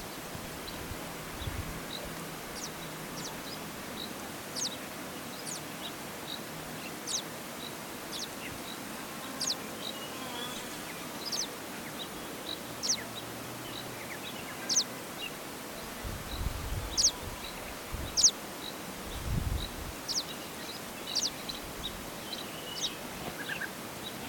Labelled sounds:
Grey-throated Martin (Riparia chinensis)
- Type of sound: flight call